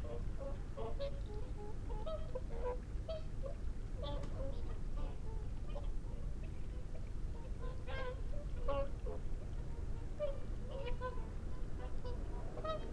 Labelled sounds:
Whooper Swan (Cygnus cygnus)